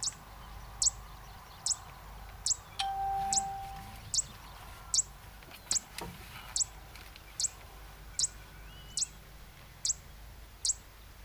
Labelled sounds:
Zitting Cisticola (Cisticola juncidis)